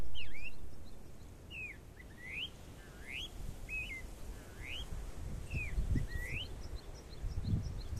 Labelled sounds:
Plain Laughingthrush (Pterorhinus davidi)
- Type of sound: song
- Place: Baiwangshan Forest Park, China
- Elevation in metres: 200
- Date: 2023-04-14 16:30